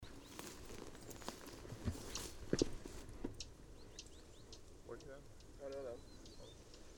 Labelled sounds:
Dusky Warbler (Phylloscopus fuscatus)
- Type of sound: call
- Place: Östhammar, Uppsala län, Sweden
- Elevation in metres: 0
- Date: 2016-10-16 09:00